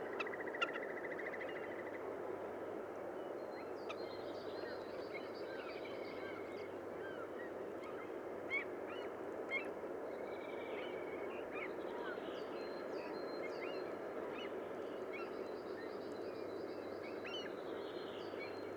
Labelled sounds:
Common Snipe (Gallinago gallinago)